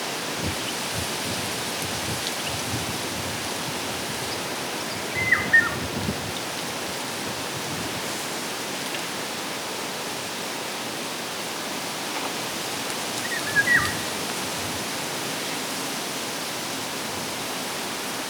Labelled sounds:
Eurasian Golden Oriole (Oriolus oriolus)
- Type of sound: song
- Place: Conceição de Tavira, Tavira, Faro, Portugal
- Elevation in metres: 40
- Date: 2019-05-10 17:09